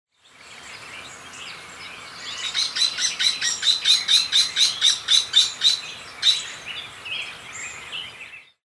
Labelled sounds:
Nuttall's Woodpecker (Dryobates nuttallii)
- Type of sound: call
- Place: Tecolote Canyon, San Diego, San Diego County, California, United States
- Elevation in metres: 20
- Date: 2015-04-11 09:57
- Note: in large sycamore tree